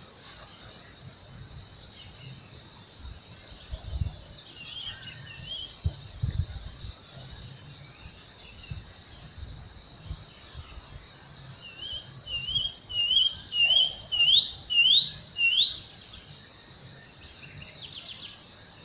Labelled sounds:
Scrub Greenlet (Hylophilus flavipes)
- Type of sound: song
- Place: El Valle de Antón, Coclé Province, Panama
- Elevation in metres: 600
- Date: 2020-09-29 07:00